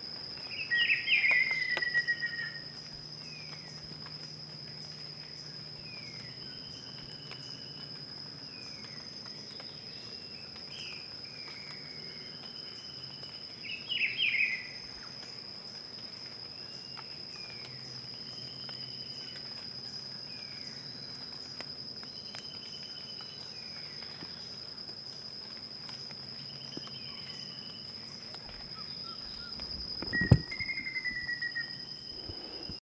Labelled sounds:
Black-faced Antthrush (Formicarius analis)
- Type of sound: song